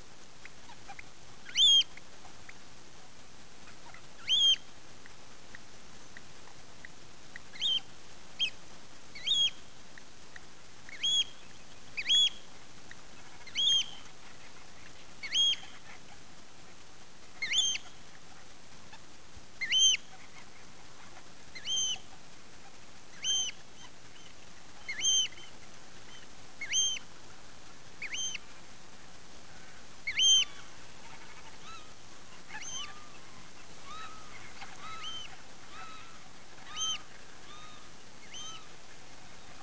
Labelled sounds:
Eurasian Oystercatcher (Haematopus ostralegus)